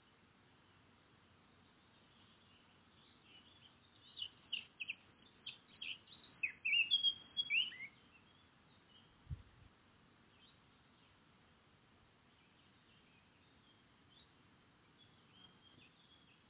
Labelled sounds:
Eurasian Blackcap (Sylvia atricapilla)
- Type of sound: song